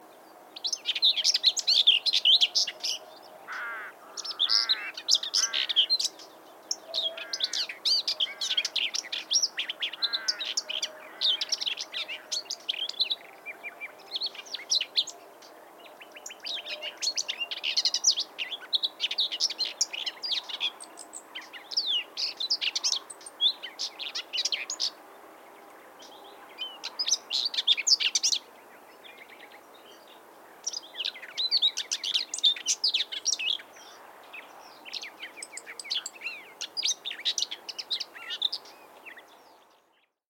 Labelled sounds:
Common Whitethroat (Curruca communis)
- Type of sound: song
- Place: Ried bei Kerzers, See, Fribourg, Switzerland
- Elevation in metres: 440
- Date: 2018-04-23 13:00
- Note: same ind. as XC412022